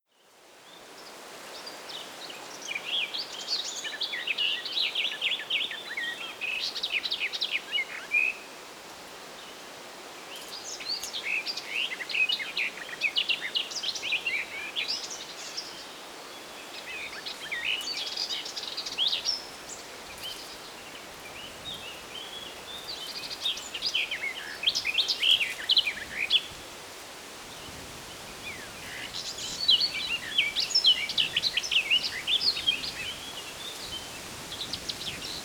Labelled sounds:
Garden Warbler (Sylvia borin)
- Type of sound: song, whisper song
- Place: Enzkreis (near Mühlacker), Karlsruhe, Baden-Württemberg, Germany
- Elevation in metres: 280
- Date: 2017-06-23 15:29